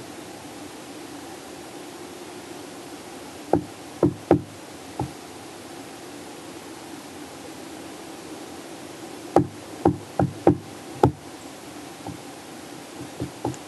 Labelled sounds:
Black Woodpecker (Dryocopus martius)
- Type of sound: drumming